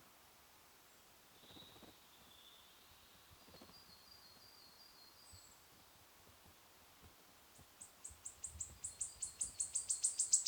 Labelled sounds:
Wood Warbler (Phylloscopus sibilatrix)
- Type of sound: song